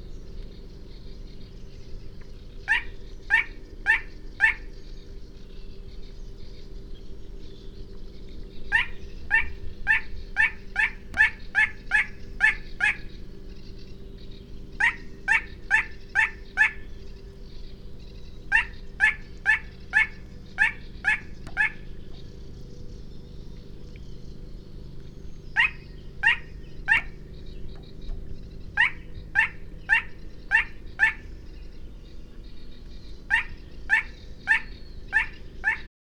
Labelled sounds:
Little Crake (Zapornia parva)
- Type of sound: song